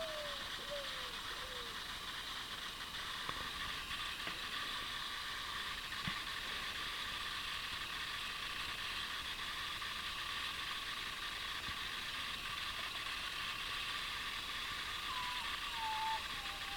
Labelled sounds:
Common Potoo (Nyctibius griseus)
- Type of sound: song